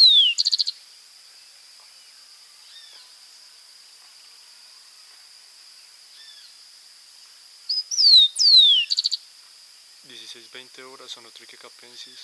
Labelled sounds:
Rufous-collared Sparrow (Zonotrichia capensis)
- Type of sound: song